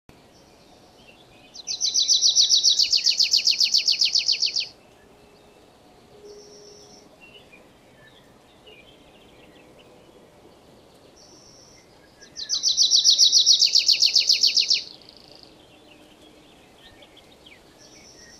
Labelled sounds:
Tree Pipit (Anthus trivialis)
- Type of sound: song
- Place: Dahme-Spreewald (near Heidesee), Brandenburg, Germany
- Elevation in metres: 40
- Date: 2015-06-15 04:45